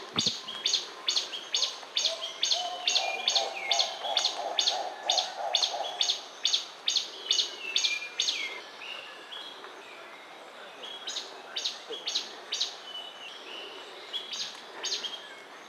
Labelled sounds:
Grey-backed Camaroptera (Camaroptera brevicaudata)
- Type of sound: call
- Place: Mutare, Manicaland Province, Zimbabwe
- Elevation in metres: 1600
- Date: 2019-12-10 17:00